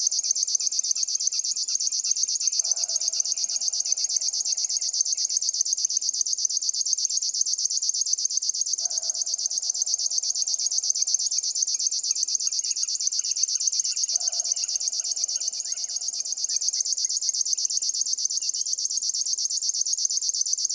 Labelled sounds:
River Warbler (Locustella fluviatilis)
- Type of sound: song